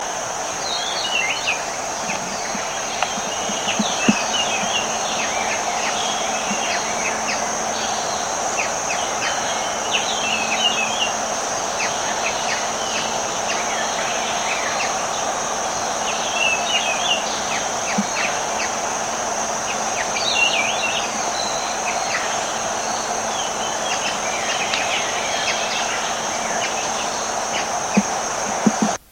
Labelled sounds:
Puff-backed Bulbul (Euptilotus eutilotus)
- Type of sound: song
- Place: Sabah, Malaysia